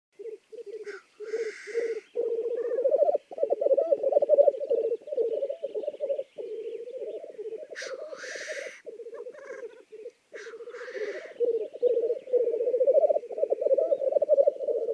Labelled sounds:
Black Grouse (Lyrurus tetrix)
- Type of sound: song, lek
- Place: Tivedens National Park, Västergötland, Sweden
- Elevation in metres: 170
- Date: 2015-04-10 00:00